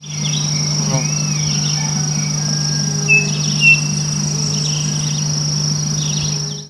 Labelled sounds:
Striped Cuckoo (Tapera naevia)
- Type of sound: song
- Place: Estação Ecológica Juréia-Itatins, Peruíbe, São Paulo -SP, Brazil
- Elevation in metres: 10
- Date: 2008-11-06 08:30